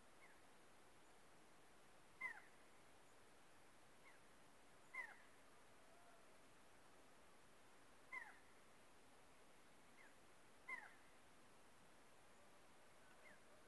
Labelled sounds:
Barred Forest Falcon (Micrastur ruficollis)
- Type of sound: call